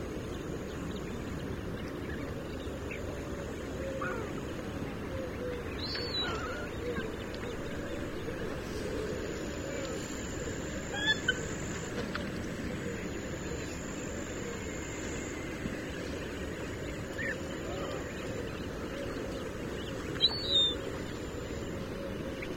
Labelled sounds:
Yellow-legged Gull (Larus michahellis)
- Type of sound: call